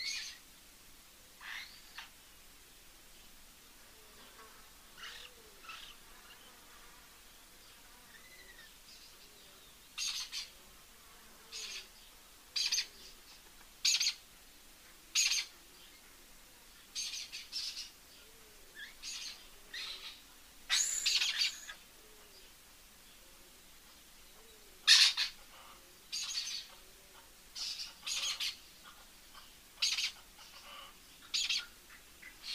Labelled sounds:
Lesser Kestrel (Falco naumanni)